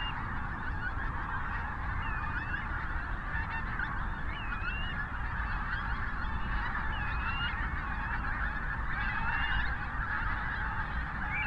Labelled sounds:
Pink-footed Goose (Anser brachyrhynchus)